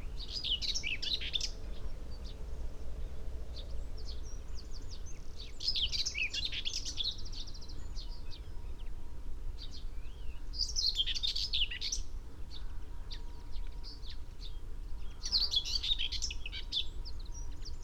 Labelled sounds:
Common Whitethroat (Curruca communis)
- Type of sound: song